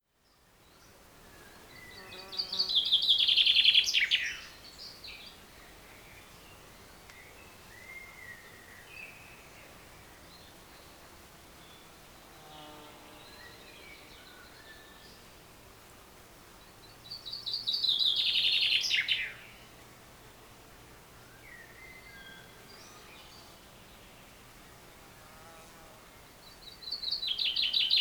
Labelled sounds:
Common Chaffinch (Fringilla coelebs)
- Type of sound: song
- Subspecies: moreletti
- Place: Azores, Portugal
- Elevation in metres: 480
- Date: 2015-07-04 15:30
- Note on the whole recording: Same bird as XC257177